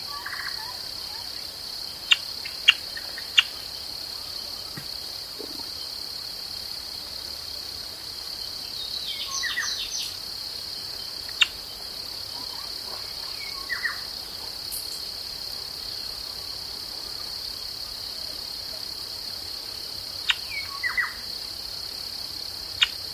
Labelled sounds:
Rusty-fronted Tody-Flycatcher (Poecilotriccus latirostris)
- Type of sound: call